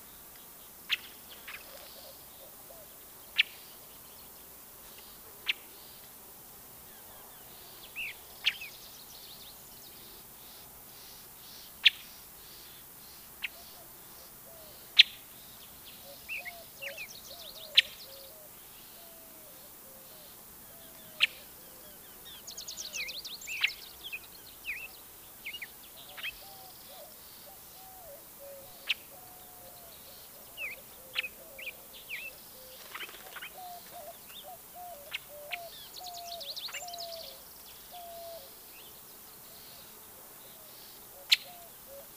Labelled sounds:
Hepatic Tanager (Piranga hepatica)